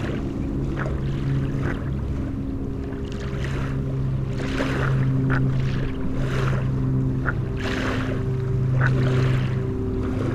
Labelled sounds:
Common Merganser (Mergus merganser)
- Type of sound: call